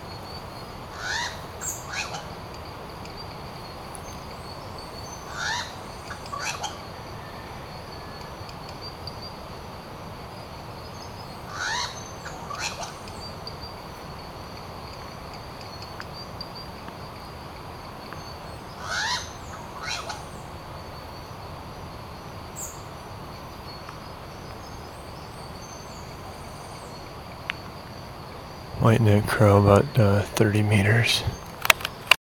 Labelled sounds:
White-necked Crow (Corvus leucognaphalus)
- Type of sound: song